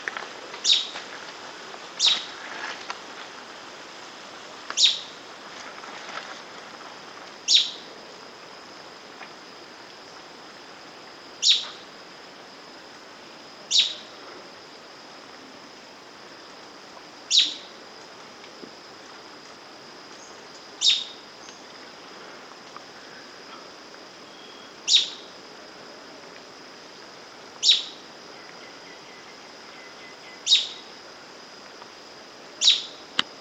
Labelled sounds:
Black-faced Antbird (Myrmoborus myotherinus)
- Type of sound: call
- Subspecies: elegans
- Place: Wildsumaco, 5km NW Guagua Sumaco, Napo, Ecuador
- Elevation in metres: 1100
- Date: 2011-02-15 16:00